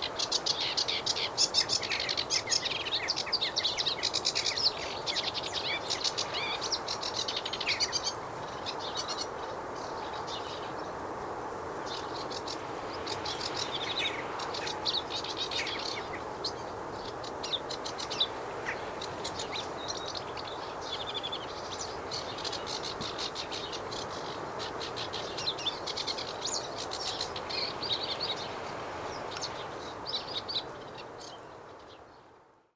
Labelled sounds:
Sedge Warbler (Acrocephalus schoenobaenus)
- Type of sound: song